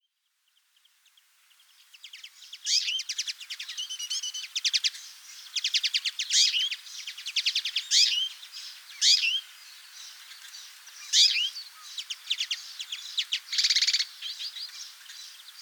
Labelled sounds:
Twite (Linaria flavirostris)
- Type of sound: call
- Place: Træna, Nordland, Norway
- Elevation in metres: 0
- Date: 2015-05-21 06:00